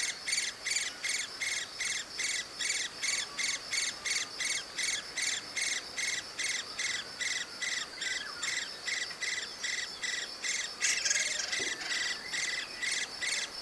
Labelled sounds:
Great Spotted Woodpecker (Dendrocopos major)